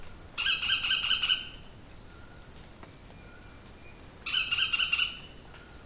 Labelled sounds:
White-eyed Foliage-gleaner (Automolus leucophthalmus)
- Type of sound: alarm call
- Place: Ubatuba, São Paulo, Brazil
- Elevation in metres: 30
- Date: 2015-06-22 08:00
- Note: No modification. The bird responded to playback in the rainforest next to Jonas Place, Folha Seca, near Ubatuba